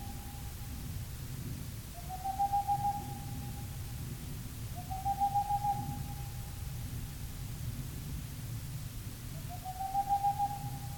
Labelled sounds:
Boreal Owl (Aegolius funereus)
- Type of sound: song